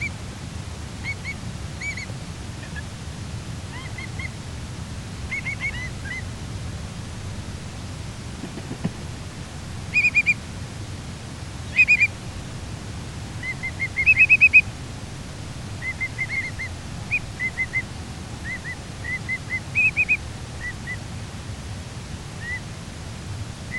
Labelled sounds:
Eurasian Whimbrel (Numenius phaeopus)
- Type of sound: nocturnal flight call